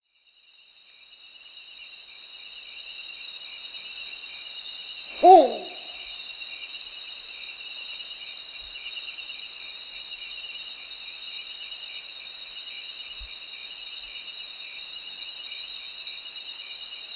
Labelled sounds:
Black-banded Owl (Strix huhula)
- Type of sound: call
- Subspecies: albomarginata
- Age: adult
- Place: Highway 101 SW de Cataratas de Iguazu, PN Iguazu, Missiones, Argentina
- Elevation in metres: 240
- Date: 2019-03-03 20:30